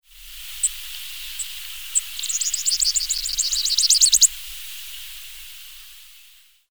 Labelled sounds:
Patagonian Yellow Finch (Sicalis lebruni)
- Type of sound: song
- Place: Caolin Alto hacia Chacao, IX Region, Chile
- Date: 1999-01-06